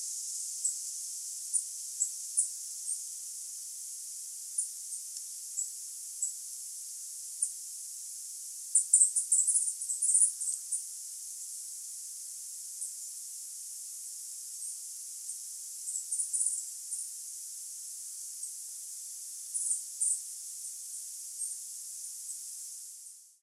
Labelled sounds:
Pearled Treerunner (Margarornis squamiger)
- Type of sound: song